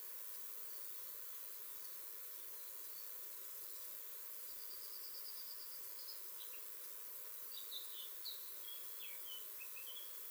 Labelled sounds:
Eurasian Blackcap (Sylvia atricapilla)
- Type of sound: song